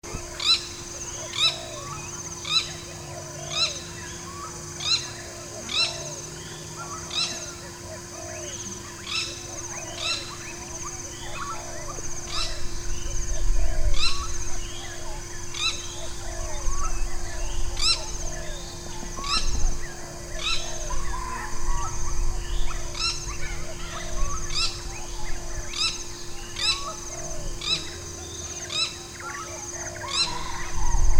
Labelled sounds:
Red-vented Barbet (Psilopogon lagrandieri)
- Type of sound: call
- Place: Seima Biodiversity Conservation Area forest clearing along road, Cambodia
- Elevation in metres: 250
- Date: 2012-03-18 17:30
- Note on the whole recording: Calling from tall tree, apparently whilst feeding. (c Km157 along road) Same bird as onXC100437